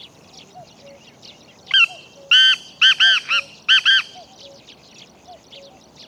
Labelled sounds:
Black Francolin (Francolinus francolinus)
- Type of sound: song
- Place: Nizip, Gaziantep, Turkey
- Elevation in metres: 340
- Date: 2023-05-11 06:30